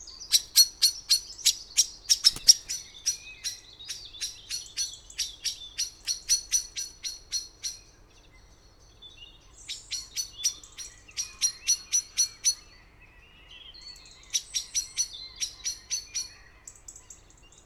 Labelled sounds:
Common Blackbird (Turdus merula)
- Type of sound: call